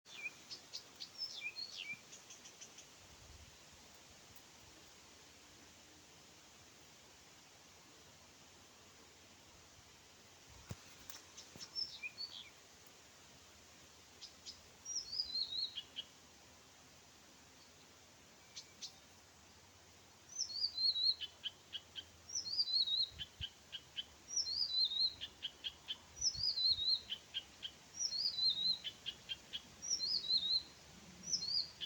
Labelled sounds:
Blyth's Reed Warbler (Acrocephalus dumetorum)
- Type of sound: song
- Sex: male
- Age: adult
- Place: Nyköping--Fada, Sweden
- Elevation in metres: 20
- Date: 2022-06-29 11:34